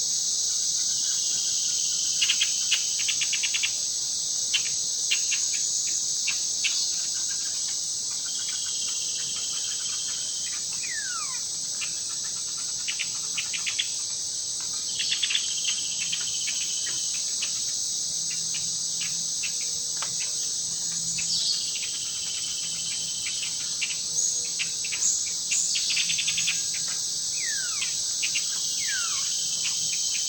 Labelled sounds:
Fasciated Antshrike (Cymbilaimus lineatus)